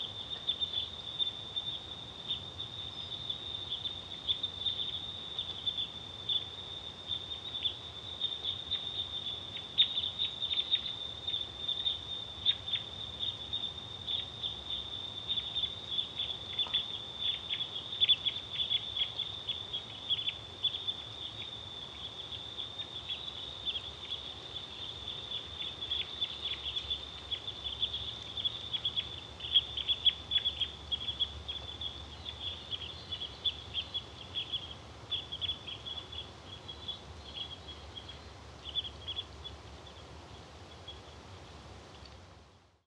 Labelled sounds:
Parrot Crossbill (Loxia pytyopsittacus)
- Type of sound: flight call